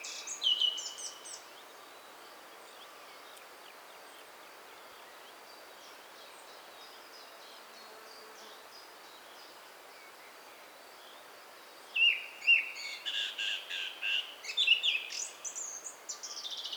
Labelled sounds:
Song Thrush (Turdus philomelos)
- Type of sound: song